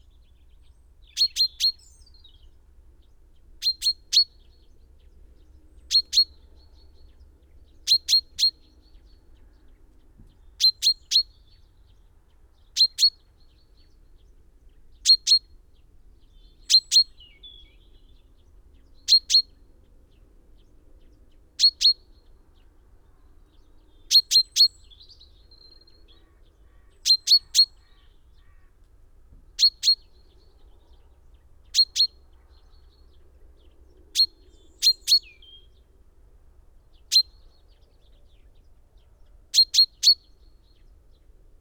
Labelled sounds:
Common Chaffinch (Fringilla coelebs)